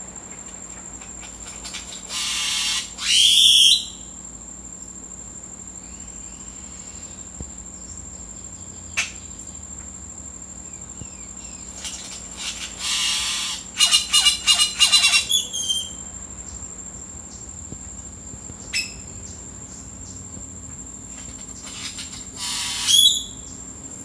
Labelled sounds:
Great-tailed Grackle (Quiscalus mexicanus)
- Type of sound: song